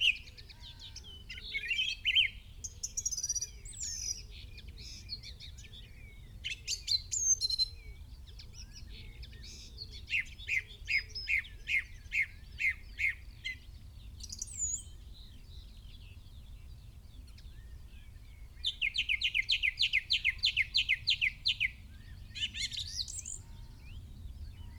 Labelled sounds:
Song Thrush (Turdus philomelos)
- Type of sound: song